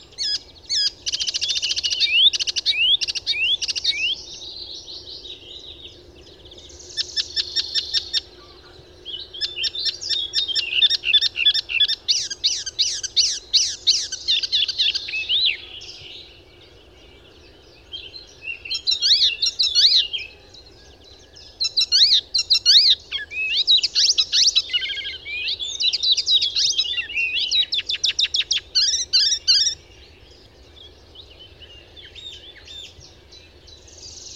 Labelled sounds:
Icterine Warbler (Hippolais icterina)
- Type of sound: song